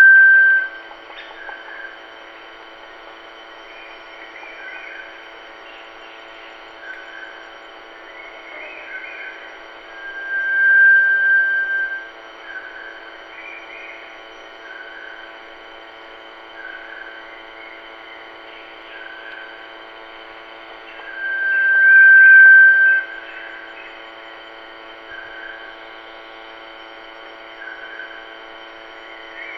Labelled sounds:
Rail-babbler (Eupetes macrocerus)
- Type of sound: song